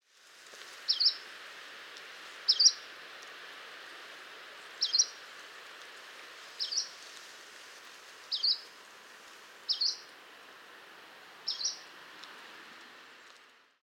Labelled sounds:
Hume's Leaf Warbler (Phylloscopus humei)
- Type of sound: call
- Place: Arrondissement de la Rochelle (near Saint-Clément-des-Baleines), Charente-Maritime, Nouvelle-Aquitaine, France
- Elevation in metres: 0
- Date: 2022-01-23 13:00